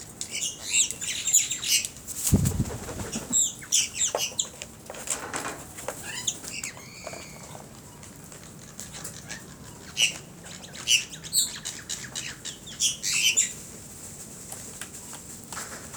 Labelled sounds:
Common Myna (Acridotheres tristis)
- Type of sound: song